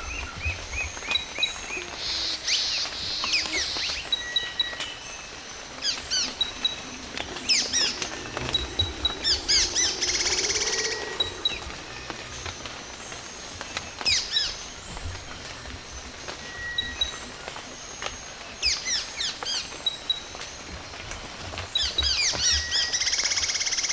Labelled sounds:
White-flanked Antwren (Myrmotherula axillaris)